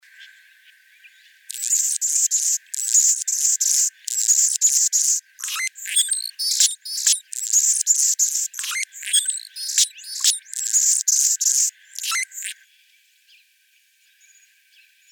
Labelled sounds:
Anna's Hummingbird (Calypte anna)
- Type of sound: Song
- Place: Prescott, Arizona, USA, United States
- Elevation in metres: 1730
- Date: 2000-06-02
- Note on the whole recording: The song of a male Anna’s Hummingbird, perched in a cottonwood tree, about seven feet away. The song consists of groups of raspy zeee zeee zeee notes occasionally interrupted by a sharper cherp reick chick chick call. Note that the raspy zeee zeee zeee calls are very common, but the sharper cherp reick chick chick is, in my experience, rather uncommon